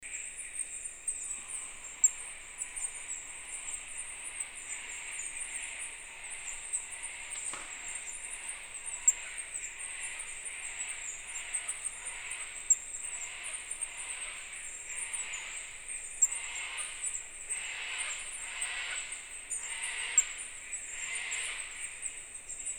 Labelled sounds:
Sulphur-crested Cockatoo (Cacatua galerita)
- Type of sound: call
- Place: Royal National Park, New South Wales, Australia
- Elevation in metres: 40
- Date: 2014-09-14 23:30
- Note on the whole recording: First time I have ever heard this usually diurnal bird calling at night. Usual call though. Taken from overnight recording, I was not present at the time. Recorded in a small patch of sub-tropical rainforest in the valley. Recording was amplified by 12db